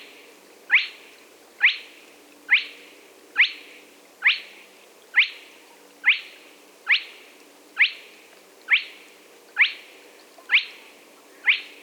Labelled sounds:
Spotted Crake (Porzana porzana)
- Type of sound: song